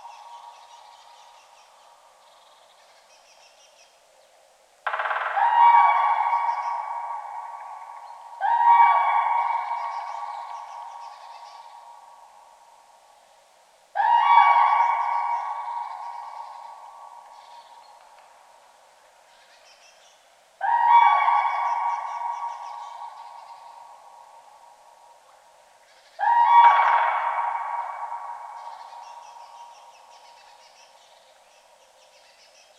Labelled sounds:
Common Crane (Grus grus)